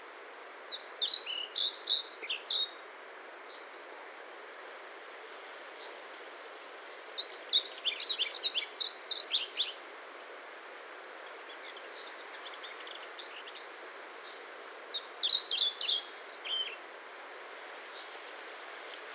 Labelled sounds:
European Pied Flycatcher (Ficedula hypoleuca)
- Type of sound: song